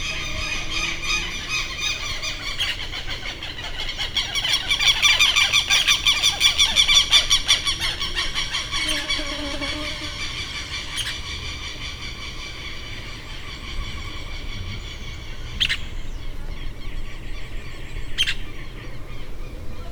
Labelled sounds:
White-spotted Woodpecker (Veniliornis spilogaster)
- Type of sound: call